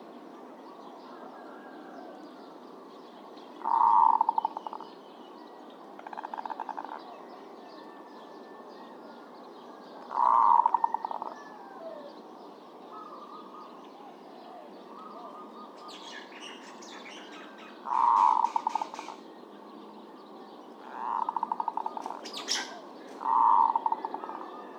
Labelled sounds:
Zebra Dove (Geopelia striata)